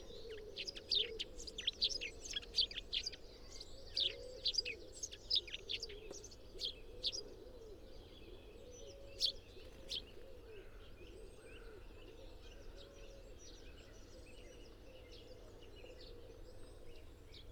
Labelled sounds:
Eurasian Tree Sparrow (Passer montanus)
- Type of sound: call
- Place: Ryedale District (near Helperthorpe), North Yorkshire, England, United Kingdom
- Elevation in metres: 80
- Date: 2017-04-24 05:51